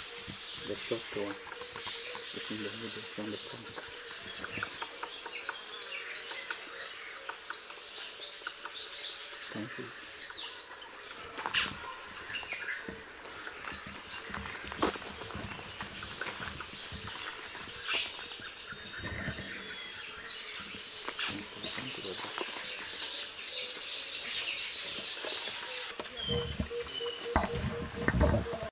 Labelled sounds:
Blue-billed Malimbe (Malimbus nitens)
- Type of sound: call
- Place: feeder road to Sushen Forest, Ghana
- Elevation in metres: 135
- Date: 2016-01-17 07:52
- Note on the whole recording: Same individual as other BBM recordings for this date